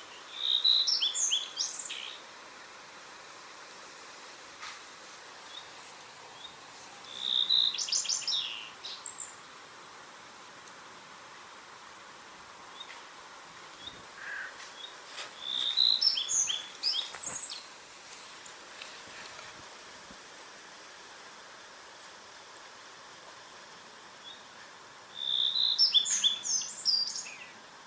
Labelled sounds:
Common Redstart (Phoenicurus phoenicurus)
- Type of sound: song